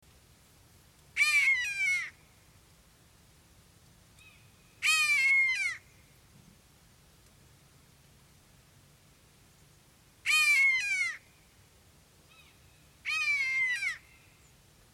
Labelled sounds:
Common Buzzard (Buteo buteo)
- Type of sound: call
- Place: Aziory Forest Reserve, Grodna District, Hrodna Province, Belarus
- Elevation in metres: 130
- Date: 2012-12-05 09:00